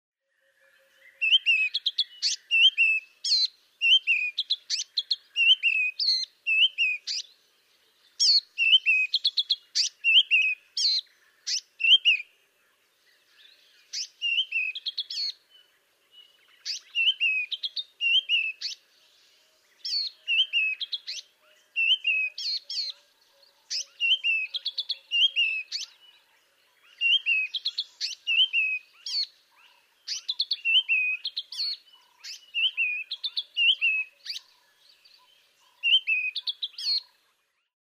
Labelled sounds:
White-browed Scrub Robin (Cercotrichas leucophrys)
- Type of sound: song
- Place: Mkhuze Game Reserve, Kwazulu-Natal, South Africa
- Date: 2014-11-04 06:00